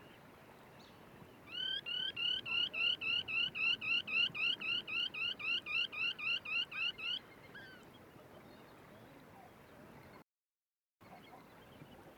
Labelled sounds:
Spoon-billed Sandpiper (Calidris pygmaea)